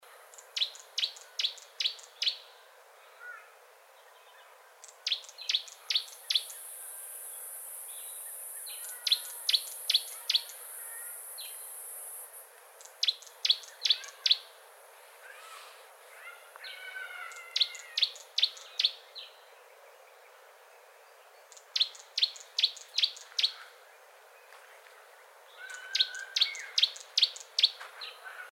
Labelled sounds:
Green-backed Camaroptera (Camaroptera brachyura)
- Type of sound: song
- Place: Ponta do Ouro, Matutuíne, Mozambique
- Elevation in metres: 10
- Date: 2018-11-23 06:00
- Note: Editing: High-pass filter, cutoff frequency .3 kHz, some amplification. Equipment: Olympus WS-822 digital recorder with internal microphone